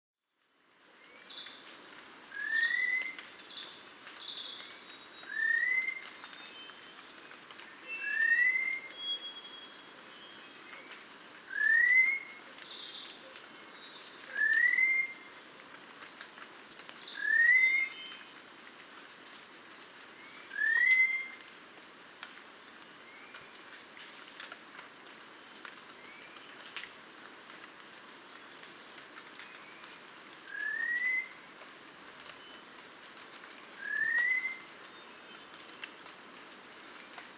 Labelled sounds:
Ruddy-capped Nightingale-Thrush (Catharus frantzii)
- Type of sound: call
- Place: Sendero los Quetzales (Cerro Punta side), Panama
- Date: 2015-03-02 5:30